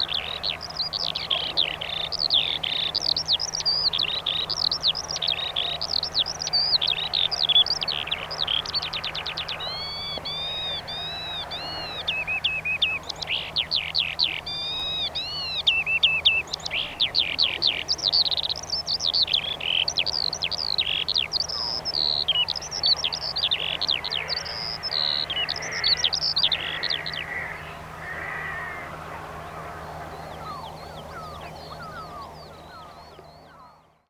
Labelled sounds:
Eurasian Skylark (Alauda arvensis)
- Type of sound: song